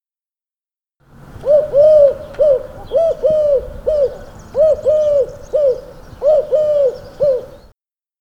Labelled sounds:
Eurasian Collared Dove (Streptopelia decaocto)
- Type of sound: song
- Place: Sa Cabaneta, Illes Balears, Spain
- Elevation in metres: 90
- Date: 2020-03-29 10:30
- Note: Unfiltered. Bird on rooftop antenna 4m (12ft) from microphone and facing it